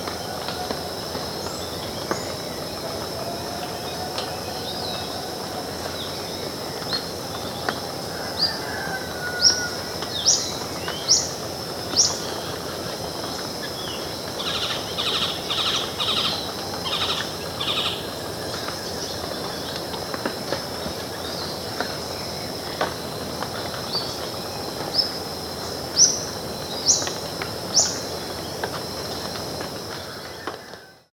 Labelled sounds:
Olive-faced Flatbill (Tolmomyias viridiceps)
- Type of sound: song